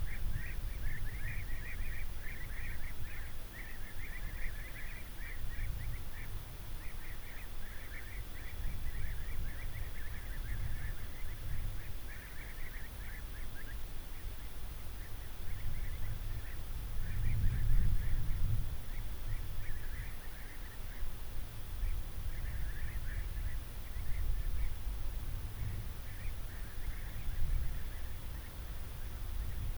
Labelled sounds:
European Bee-eater (Merops apiaster)
- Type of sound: flight call